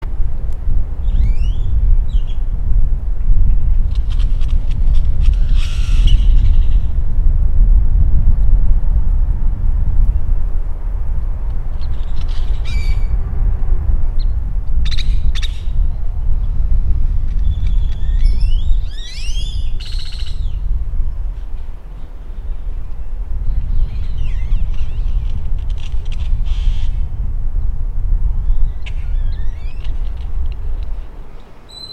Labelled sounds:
Great-tailed Grackle (Quiscalus mexicanus)
- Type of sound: call, song
- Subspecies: peruvianus
- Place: Sámara, Provincia de Guanacaste, Costa Rica
- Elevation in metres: 10
- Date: 2017-01-18 06:00